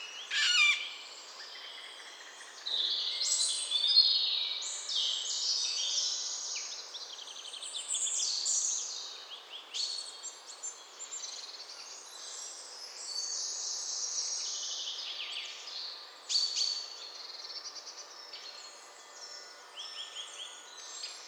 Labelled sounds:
Middle Spotted Woodpecker (Dendrocoptes medius)
- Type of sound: song